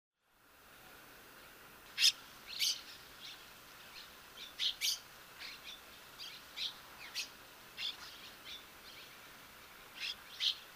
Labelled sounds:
American Cliff Swallow (Petrochelidon pyrrhonota)
- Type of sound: begging call
- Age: juvenile
- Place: Otay Lakes, San Diego Co., California, United States
- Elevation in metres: 140
- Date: 2019-07-06 09:00
- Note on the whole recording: large babies still in nests